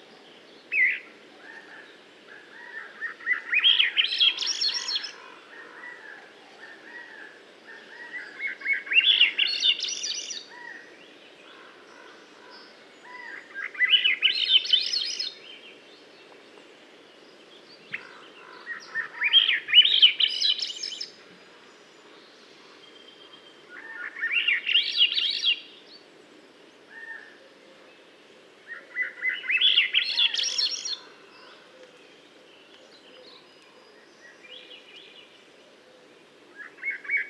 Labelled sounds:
Swainson's Thrush (Catharus ustulatus)